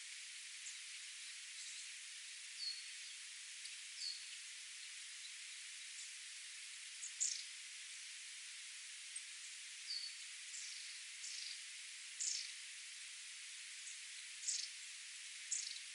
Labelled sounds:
Long-tailed Tit (Aegithalos caudatus)